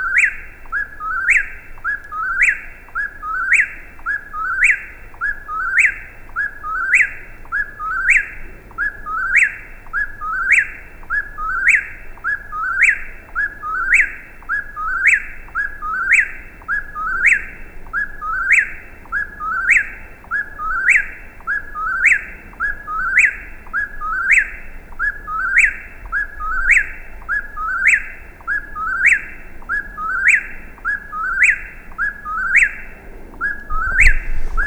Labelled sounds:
Eastern Whip-poor-will (Antrostomus vociferus)
- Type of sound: song